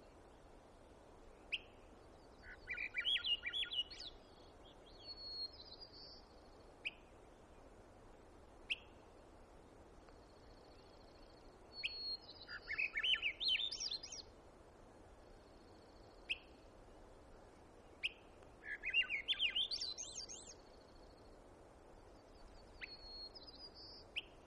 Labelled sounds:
Swainson's Thrush (Catharus ustulatus)
- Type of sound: song